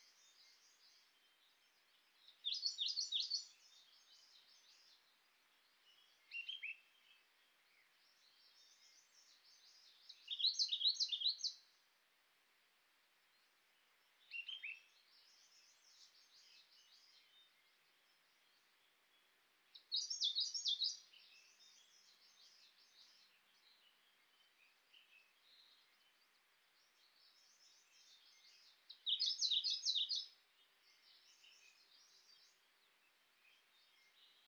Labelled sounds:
Alström's Warbler (Phylloscopus soror)
- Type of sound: song